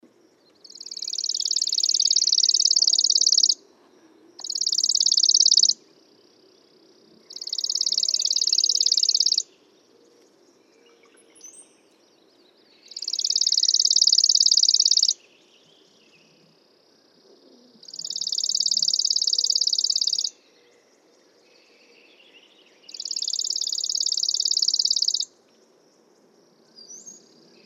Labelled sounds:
Chipping Sparrow (Spizella passerina)
- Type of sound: song
- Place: Widow Valley Rd, Modoc County, California, United States
- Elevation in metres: 1400
- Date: 2018-06-18 12:26